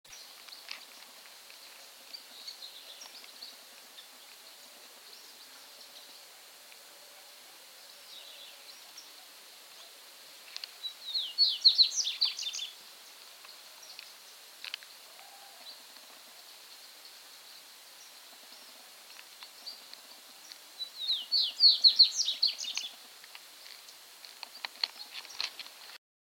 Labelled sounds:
Yellow-bellied Seedeater (Sporophila nigricollis)
- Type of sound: song
- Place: Belo Oriente, Minas Gerais, Brazil
- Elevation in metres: 260
- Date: 2014-01-31 15:00